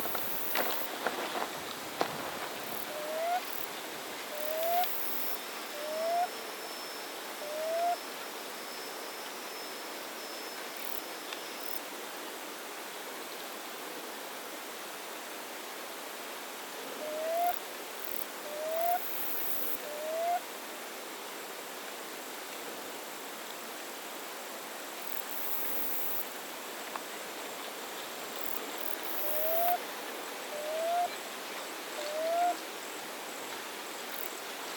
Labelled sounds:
Common Ground Dove (Columbina passerina)
- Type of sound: song
- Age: adult
- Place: Baures (near El Cafetal), Itenez, Beni Department, Bolivia
- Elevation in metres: 190
- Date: 2021-05-09 10:02
- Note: very rare in Bolivia, first or second observation